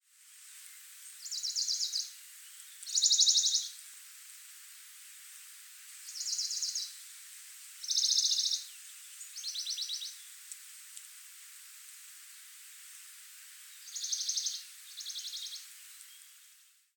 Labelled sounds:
Western Bonelli's Warbler (Phylloscopus bonelli)
- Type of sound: song
- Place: Quart, Valle d'Aosta, Valle d'Aosta, Italy
- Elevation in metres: 1200
- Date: 2021-05-31 12:04